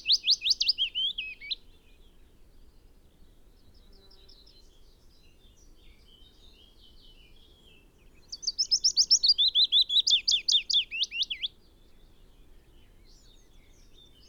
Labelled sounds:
Willow Warbler (Phylloscopus trochilus)